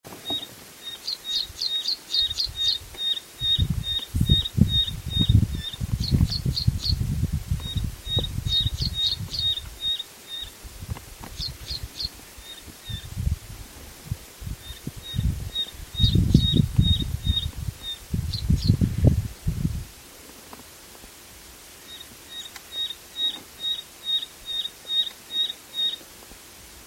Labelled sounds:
Karoo Eremomela (Eremomela gregalis)
- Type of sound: song
- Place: Aberdeen Plain, Western District, Eastern Cape, South Africa
- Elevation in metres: 800
- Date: 2016-07-25 14:00
- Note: Single individual calling from the top of a small shrub on a karooid plain